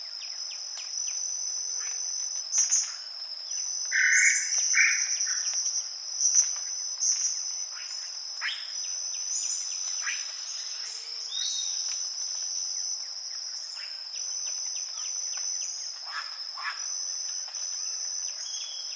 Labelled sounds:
Tataupa Tinamou (Crypturellus tataupa)
- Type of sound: song
- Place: Reserva Ecológica de Guapi Açu (REGUA), RJ, Brazil
- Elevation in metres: 30
- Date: 2015-11-30 09:30